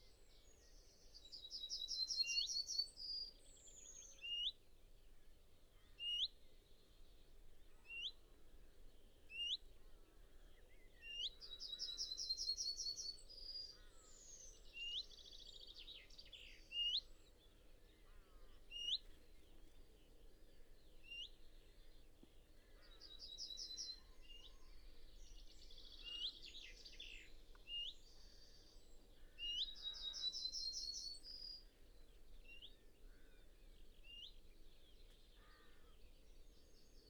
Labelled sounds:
Willow Warbler (Phylloscopus trochilus)